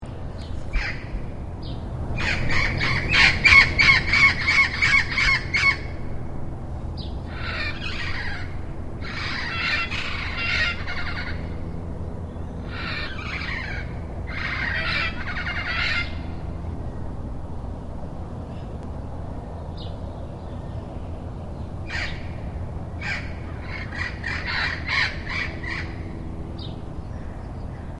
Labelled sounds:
Red-crowned Amazon (Amazona viridigenalis)
- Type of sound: call
- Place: Altadena residence, Los Angeles Cty., California, United States
- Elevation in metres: 460
- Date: 2012-06-30 06:46
- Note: Parrots conversing (whinnying). Recorded in a residential area with many fruiting trees